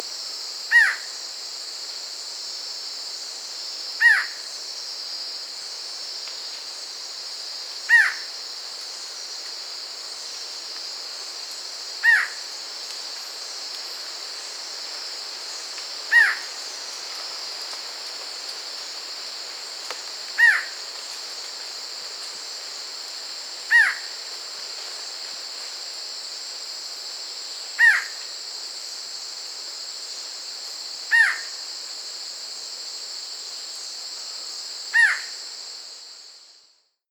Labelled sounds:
Mouse-colored Antshrike (Thamnophilus murinus)
- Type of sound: call
- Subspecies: canipennis
- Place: Reserva Natural Palmarí, Rio Javarí, AM, Brazil
- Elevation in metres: 80
- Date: 2018-08-26 08:00